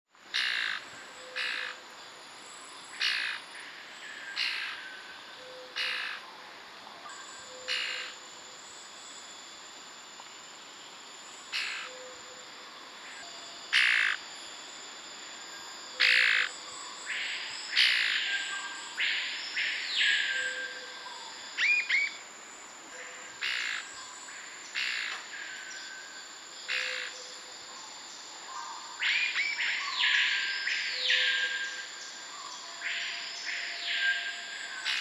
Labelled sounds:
Guianan Warbling Antbird (Hypocnemis cantator)
- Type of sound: call
- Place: Mozeskreek area, W Suriname, Suriname
- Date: 2014-03-10 11:15